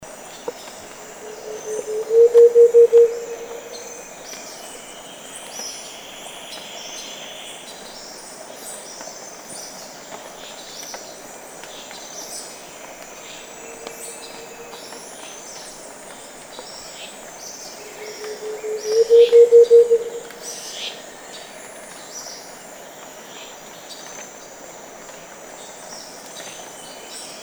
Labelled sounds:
Variegated Antpitta (Grallaria varia)
- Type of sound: canto
- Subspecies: distincta
- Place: Acampamento do IFT - M1, Paragominas-PA, Pará, Brazil
- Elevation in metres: 159
- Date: 2017-04-11 06:05